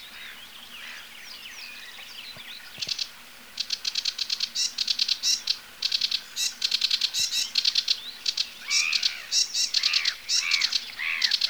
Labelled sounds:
Sedge Warbler (Acrocephalus schoenobaenus)
- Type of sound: song